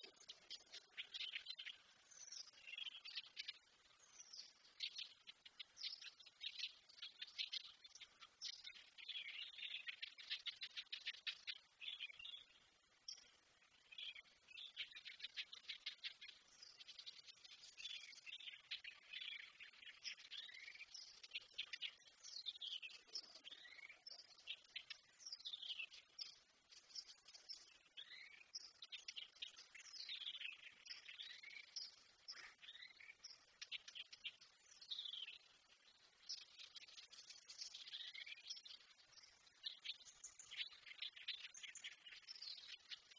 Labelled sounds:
Blyth's Reed Warbler (Acrocephalus dumetorum)
- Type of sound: song